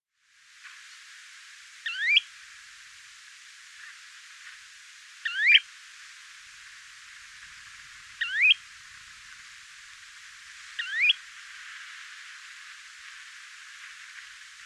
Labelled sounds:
Snowy Plover (Charadrius nivosus)
- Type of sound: call
- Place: Laguna Paraiso, Lima, Peru
- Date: 2008-07-23 12:00
- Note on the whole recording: ID certainty 100%. (Archiv. tape 531 side A track 77 seq. A)